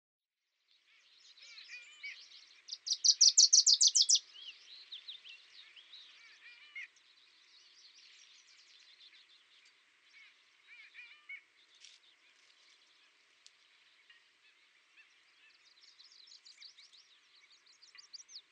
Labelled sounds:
Wilson's Warbler (Cardellina pusilla)
- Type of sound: song
- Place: Road Nome to Safety Sound, Nome, Alaska, United States
- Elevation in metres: 10
- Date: 2016-05-30 15:00